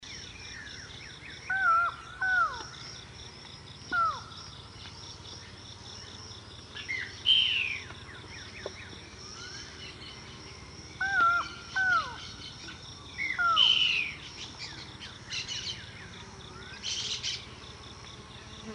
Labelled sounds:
Buckley's Forest Falcon (Micrastur buckleyi)
- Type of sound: song
- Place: Reserva Extrativista Alto Juruá. Foz do Breu, Brazil
- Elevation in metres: 230
- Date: 1999-09-14 06:50